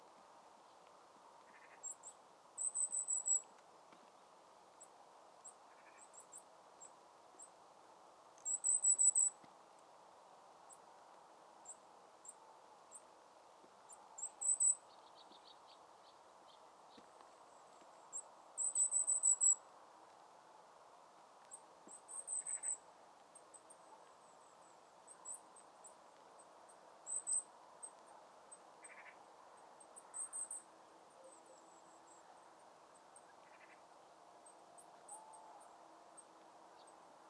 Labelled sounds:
Goldcrest (Regulus regulus)
- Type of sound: call
- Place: Wilsen (near Stäbelow), Mecklenburg-Vorpommern, Germany
- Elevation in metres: 50
- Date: 2017-12-15 12:00
- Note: male, very close